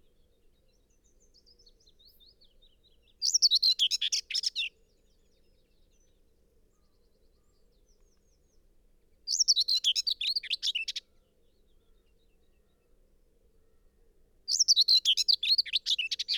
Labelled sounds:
Common Whitethroat (Curruca communis)
- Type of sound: song